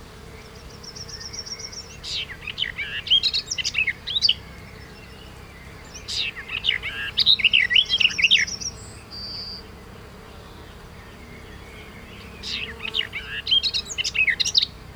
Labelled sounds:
Garden Warbler (Sylvia borin)